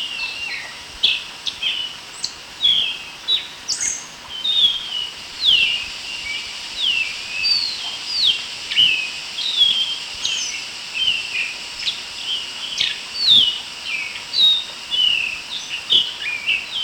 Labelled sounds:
Everett's Thrush (Zoothera everetti)
- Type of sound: song